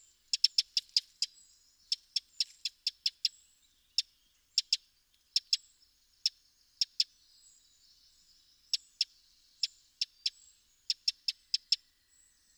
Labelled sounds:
Eurasian Wren (Troglodytes troglodytes)
- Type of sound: alarm call
- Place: Anglet, Pyrénées-Atlantiques, Nouvelle-Aquitaine, France
- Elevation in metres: 10
- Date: 2017-05-22 08:13